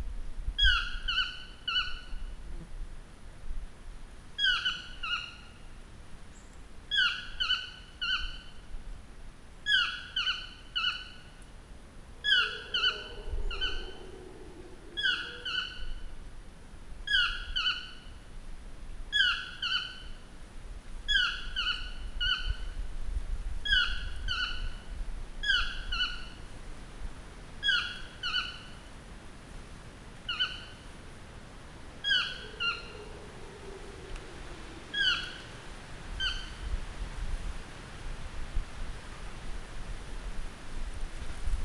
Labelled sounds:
Yellow-throated Toucan (Ramphastos ambiguus)
- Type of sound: song